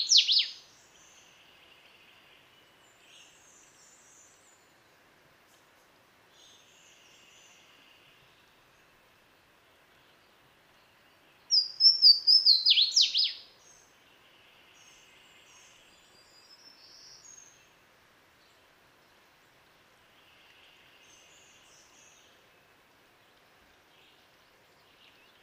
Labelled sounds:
Louisiana Waterthrush (Parkesia motacilla)
- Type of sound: song